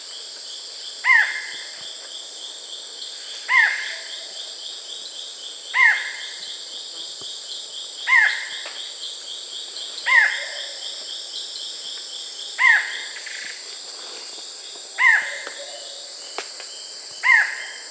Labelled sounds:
Barred Forest Falcon (Micrastur ruficollis)
- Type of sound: call
- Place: Sendero Belisario, Yasuní NP, Orellana, Ecuador
- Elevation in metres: 240
- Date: 2022-01-17 08:00